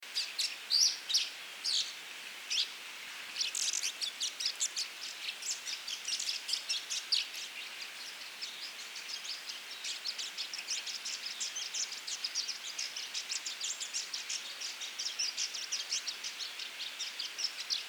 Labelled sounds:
Rock Martin (Ptyonoprogne fuligula)
- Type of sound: flight call
- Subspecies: pretoriae
- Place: Harold Porter Botanical garden, Betty's Bay, Western Cape, South Africa
- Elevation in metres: 40
- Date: 2019-11-20 10:07